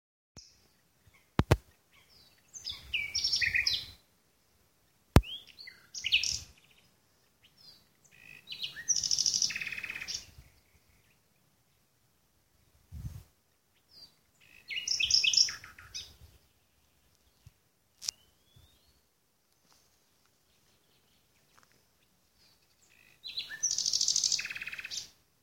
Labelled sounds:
Common Nightingale (Luscinia megarhynchos)
- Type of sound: song
- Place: Szabadegyháza, Hungary
- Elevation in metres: 120
- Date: 2016-05-27 12:30
- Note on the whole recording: Unfortunately not seen. Shady and dense patches of vegetation next to a railway